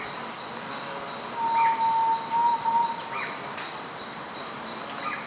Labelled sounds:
Red-legged Tinamou (Crypturellus erythropus)
- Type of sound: song
- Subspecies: erythropus
- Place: Rio Grande area, Bolivar, Venezuela
- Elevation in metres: 100
- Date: 2002-07-23 18:00
- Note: ID certainty 80%. (Archiv. tape 151 side B track 22 seq. A)